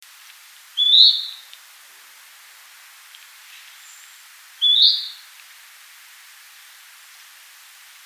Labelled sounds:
Western Wood Pewee (Contopus sordidulus)
- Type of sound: song
- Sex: male
- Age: adult
- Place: Smith Bybee Wetlands, North Portland, Multnomah County, Oregon, United States
- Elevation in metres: 0
- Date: 2019-08-22 13:45